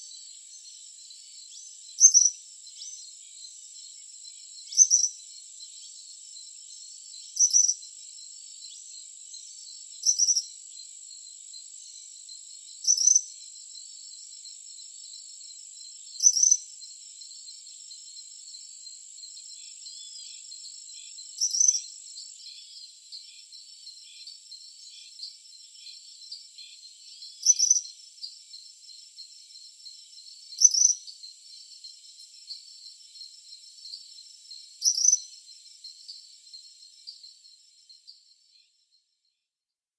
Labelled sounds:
Tropical Kingbird (Tyrannus melancholicus)
- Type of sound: song
- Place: Reserva Ecológica de Guapi Açu (REGUA), RJ, Brazil
- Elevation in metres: 30
- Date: 2015-07-09 18:00